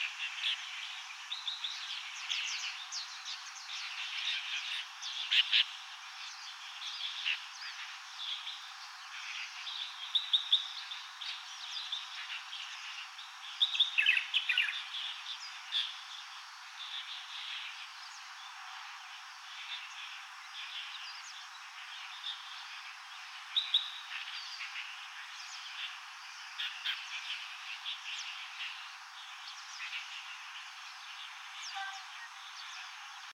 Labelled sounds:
Light-vented Bulbul (Pycnonotus sinensis)